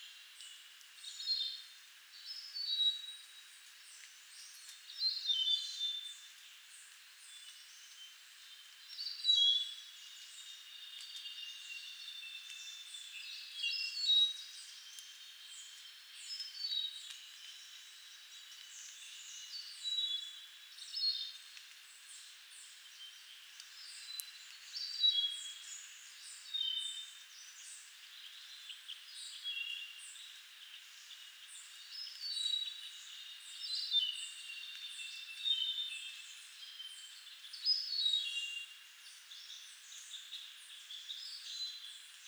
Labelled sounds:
Russet Nightingale-Thrush (Catharus occidentalis)
- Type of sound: song